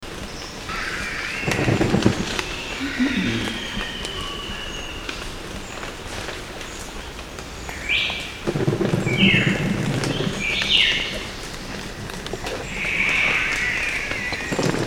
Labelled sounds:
Topknot Pigeon (Lopholaimus antarcticus)
- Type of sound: song
- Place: Duck Creek Road, Queensland, Australia
- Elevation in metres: 900
- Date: 2016-01-04 17:00
- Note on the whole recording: lots of wing noise from several birds as they moved between perches in a fruiting tree, and one song from a bird at 0:02